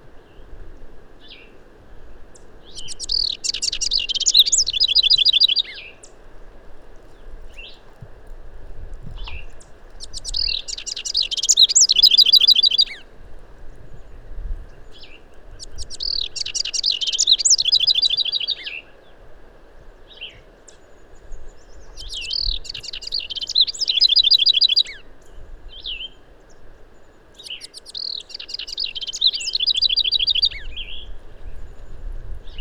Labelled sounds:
House Wren (Troglodytes aedon)
- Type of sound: song